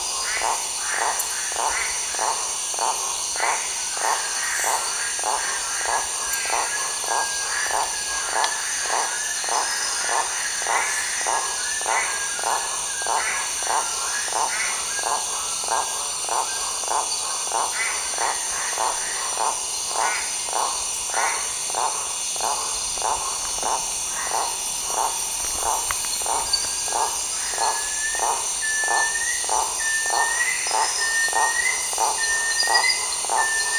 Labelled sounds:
Uniform Crake (Amaurolimnas concolor)
- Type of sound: song
- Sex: female, male
- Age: adult
- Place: Santos Mercado (near Mil Kilos), Federico Roman, Departamento de Pando, Bolivia
- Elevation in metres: 150
- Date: 2023-09-16 18:44